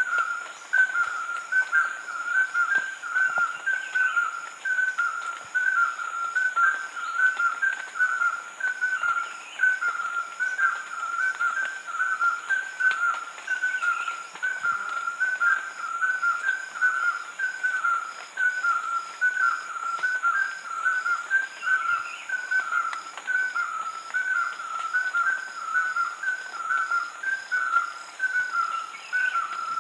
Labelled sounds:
Chestnut-headed Crake (Rufirallus castaneiceps)
- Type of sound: duet